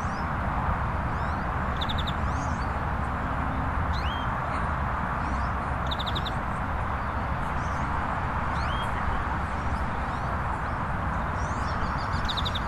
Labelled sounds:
European Serin (Serinus serinus)
- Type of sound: call